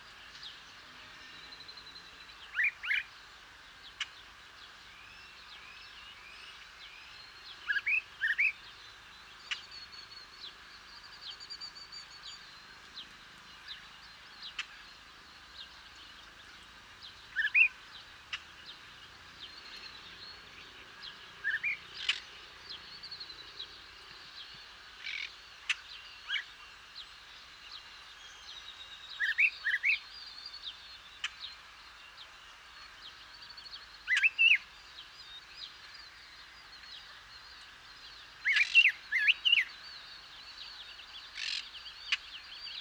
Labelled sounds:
Curve-billed Thrasher (Toxostoma curvirostre)
- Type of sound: subsong